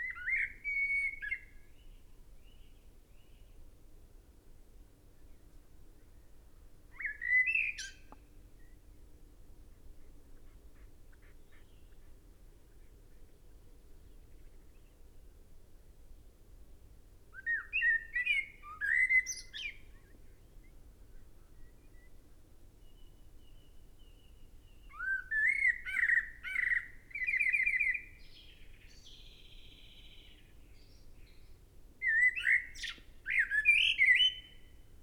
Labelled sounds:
Common Blackbird (Turdus merula)
- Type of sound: song